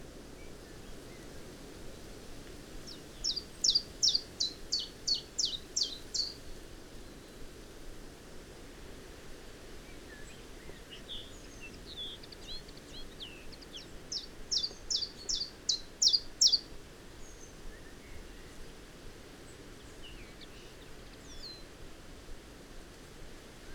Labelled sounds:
Common Chiffchaff (Phylloscopus collybita)
- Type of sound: song
- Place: Ryedale District (near Helperthorpe), North Yorkshire, England, United Kingdom
- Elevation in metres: 80
- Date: 2017-06-17 06:37